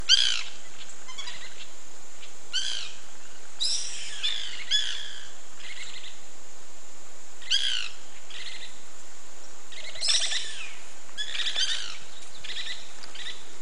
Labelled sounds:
White Woodpecker (Melanerpes candidus)
- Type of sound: song
- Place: Guatambú, Santa Catarina, Brazil
- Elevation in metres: 320
- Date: 2011-05-24 12:56